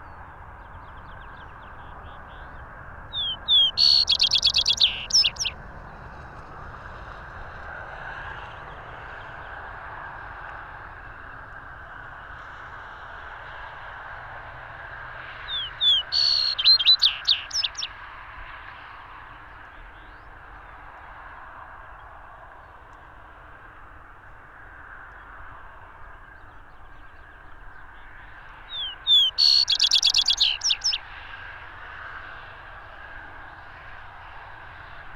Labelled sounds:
Vesper Sparrow (Pooecetes gramineus)